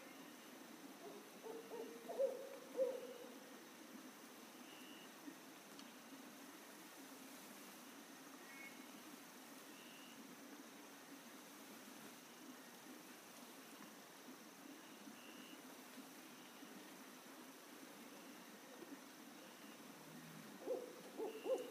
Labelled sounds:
Fulvous Owl (Strix fulvescens)